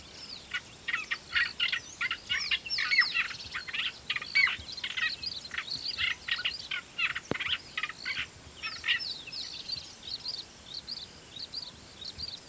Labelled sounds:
Olive-tree Warbler (Hippolais olivetorum)
- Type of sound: song
- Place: Mkhuze Game Reserve, KwaZulu-Natal, South Africa
- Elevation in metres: 120
- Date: 2018-12-27 06:00
- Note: Bird singing from a small bush in savanna with a lush grass layer and many small woody bushes. including many Dichrostachys cinerea, and some larger trees such as marula Sclerocarya birrea. Jacobin Cuckoo gives two loud ''pew'' calls at about 0:03 and 0:04, and Long-billed Crombec sings twice, starting at about 0:05 and 0:09. Same individual as XC449685